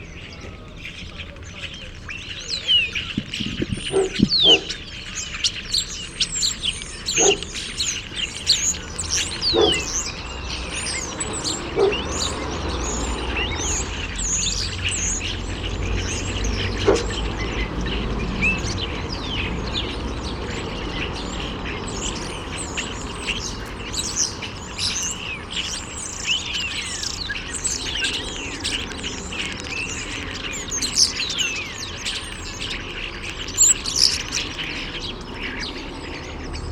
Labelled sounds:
Common Starling (Sturnus vulgaris)
- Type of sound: song
- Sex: female, male
- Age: adult
- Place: Great Britain (near Saint Mellons), Cardiff, Wales, United Kingdom
- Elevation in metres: 10
- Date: 2023-10-12 16:20
- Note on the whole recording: A large group of starlings singing in a tree. Apologies for the traffic noise, the joys of living in the city!